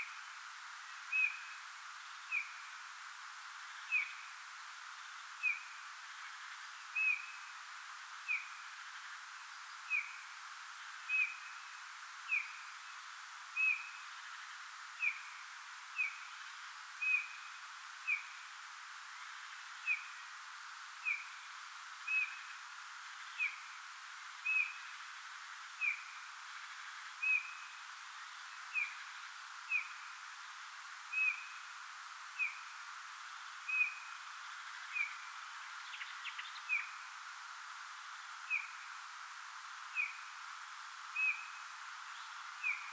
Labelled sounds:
Eurasian Bullfinch (Pyrrhula pyrrhula)